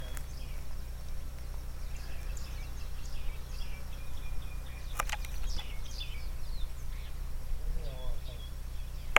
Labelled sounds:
Medium Tree Finch (Camarhynchus pauper)
- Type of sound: call, song
- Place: Floreana Highlands, Islas Galápagos, Ecuador
- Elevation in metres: 320
- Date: 2018-11-09 09:00